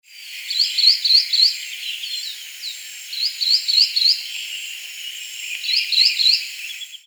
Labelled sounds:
Rufous-crowned Greenlet (Hylophilus poicilotis)
- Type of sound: song
- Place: Ocampos, San Rafael, Itapua, Paraguay
- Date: 2001-10-14